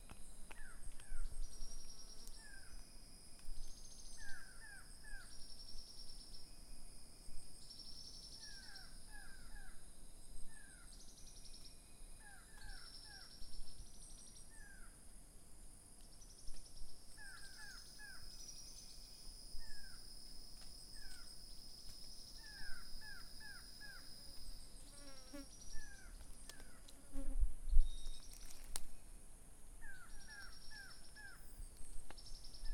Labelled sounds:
Blue-crowned Manakin (Lepidothrix coronata)
- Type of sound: song
- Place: El Valle-Utría National Park Trail, Colombia
- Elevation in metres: 100
- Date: 2017-03-29 10:00
- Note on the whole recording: At lek on ridgecrest